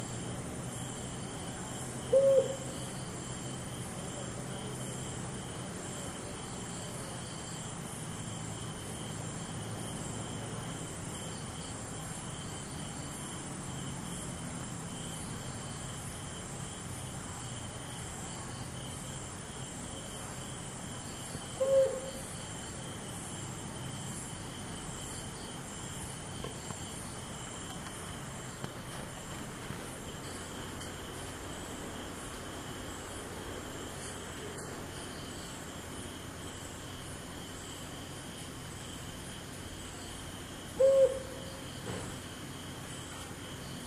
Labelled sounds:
Mottled Wood Owl (Strix ocellata)
- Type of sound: call
- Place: Chelamattom part, Ernakulam, Kerala, India
- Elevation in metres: 20
- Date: 2015-08-28 21:30
- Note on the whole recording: solo